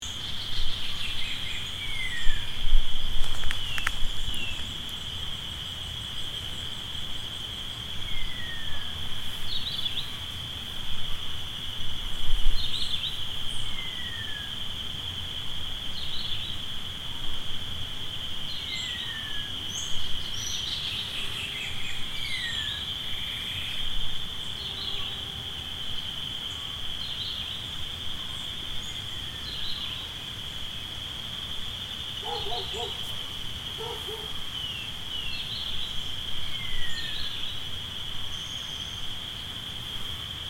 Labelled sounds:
Black-winged Saltator (Saltator atripennis)
- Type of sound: song
- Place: Andes, Heliconia, Antioquia, Colombia
- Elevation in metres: 1900
- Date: 2017-07-02 07:30
- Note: Same group as XC494312, third cut